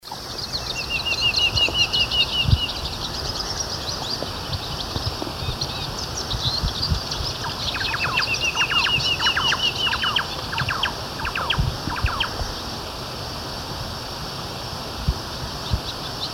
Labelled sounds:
Yellow-cheeked Becard (Pachyramphus xanthogenys)
- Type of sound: song
- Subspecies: xanthogenys
- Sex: male
- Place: Napo: 3 km NW Guagua Sumaco, Ecuador
- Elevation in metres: 1240
- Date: 2002-07-16 10:30